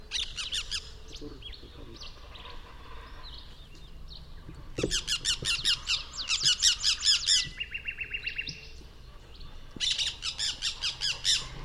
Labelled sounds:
Orange-fronted Parakeet (Eupsittula canicularis)
- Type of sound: song
- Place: Rancho las Trancas, Comala, Colima, Mexico
- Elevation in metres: 750
- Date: 2016-05-19 09:00